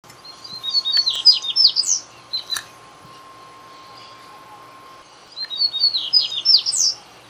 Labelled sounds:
Yellow-bellied Seedeater (Sporophila nigricollis)
- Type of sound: song
- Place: Setor Samambaia, mata seca, perto da UFG-Agronomia, Goiânia-Goiás, Brazil
- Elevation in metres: 750
- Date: 2018-12-08 10:20